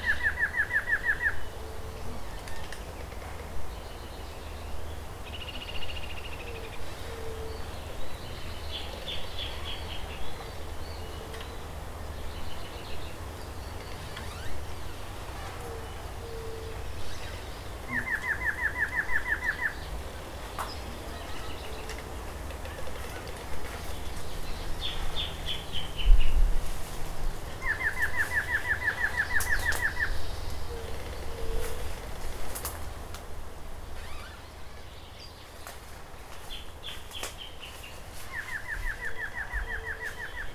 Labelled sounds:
Variable Antshrike (Thamnophilus caerulescens)
- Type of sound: song